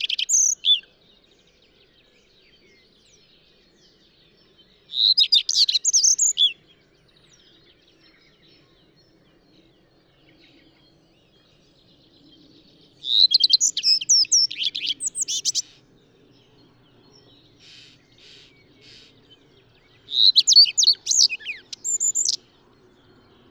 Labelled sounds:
Common Redstart (Phoenicurus phoenicurus)
- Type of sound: song